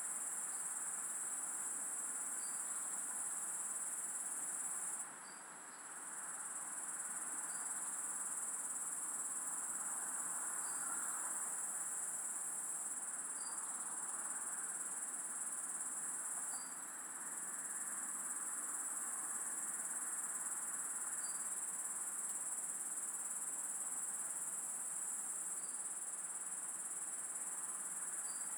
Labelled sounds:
Short-toed Treecreeper (Certhia brachydactyla)
- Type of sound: call